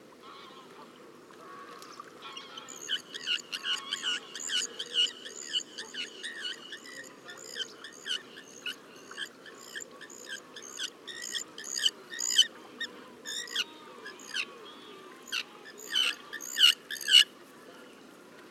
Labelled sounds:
Common Tern (Sterna hirundo)
- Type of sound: call, flight call
- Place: Great Britain, Essex, England, United Kingdom
- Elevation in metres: 20
- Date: 2021-08-06 05:30
- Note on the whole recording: Below is my original comment regarding identification. After reviewing the recording, I am fairly certain this is common tern. When looking at the birds, I felt they were common terns, though it was hard to get a good look at them. After listening to the recording, I am not so certain - could this be sandwich tern, or are both common and sandwich represented, with the sandwich at the start? Location was a reservoir in north Essex, UK and the birds were flying and feeding - some had fish in their beaks while calling. I would appreciate comments, many thanks